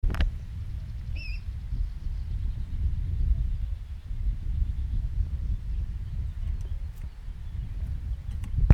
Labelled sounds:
Water Rail (Rallus aquaticus)
- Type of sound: call
- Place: Gmina Piątek (near Janków), łęczycki, województwo łódzkie, Poland
- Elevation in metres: 100
- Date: 2019-06-01 11:00